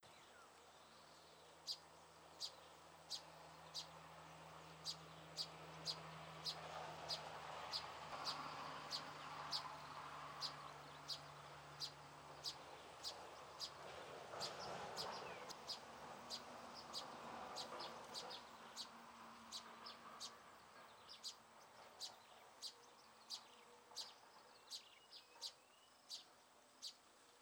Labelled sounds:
Baya Weaver (Ploceus philippinus)
- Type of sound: call
- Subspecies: angelorum
- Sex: male
- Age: adult
- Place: Laem Chabang, Amphoe Si Racha, Chang Wat Chon Buri, Thailand
- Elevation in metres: 70
- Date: 2019-07-24 10:00